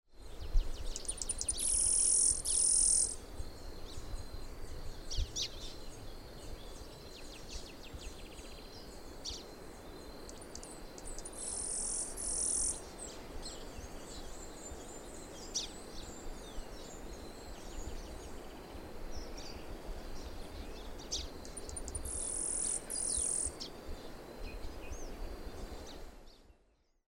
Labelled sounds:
Yellow-browed Sparrow (Ammodramus aurifrons)
- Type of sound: song
- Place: Macas, Morona-Santiago, Ecuador
- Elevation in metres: 1000
- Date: 2012-07-06 08:00
- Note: The bird flew from one perch to another between the first and second song phrases. The ticking notes before the second phrase were given in flight as the bird approached its new perch